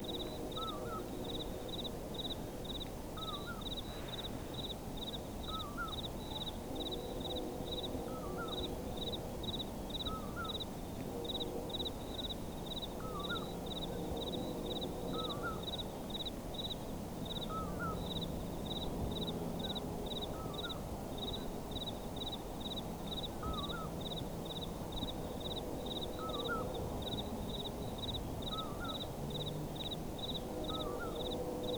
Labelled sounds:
Common Poorwill (Phalaenoptilus nuttallii)
- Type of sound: call
- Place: Verdugo/Brand Motorway Junction, Verdugo Mountains, Los Angeles County, California, United States
- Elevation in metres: 800
- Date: 2014-03-11 20:39
- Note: Natural vocalizations by at least two common poor wills from atop a ridge. Sounds of a cricket and a distant train to the south are also audible. Habitat: chaparral. Modifications to the file: cropped at the end. Equipment: Olympus LS-10S with a Sennheiser MKE-400 microphone